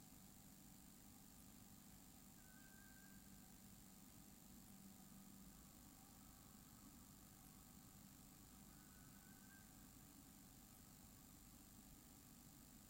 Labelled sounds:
Western Barn Owl (Tyto alba)
- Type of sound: flight call, nocturnal flight call
- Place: Lelystad, Flevoland, Netherlands
- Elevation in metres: 0
- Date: 2018-09-14 03:00